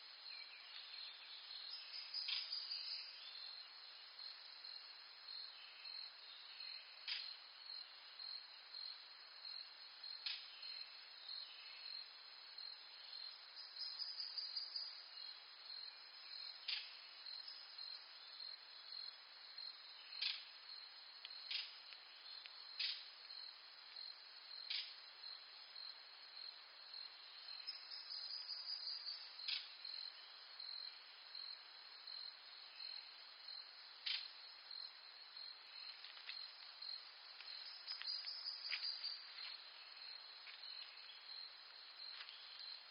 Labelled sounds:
Lineated Foliage-gleaner (Syndactyla subalaris)
- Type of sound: song
- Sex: male
- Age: adult
- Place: Apía, Risaralda-DMI Planes de San Rafael, Colombia
- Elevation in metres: 2200
- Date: 2021-05-16 09:30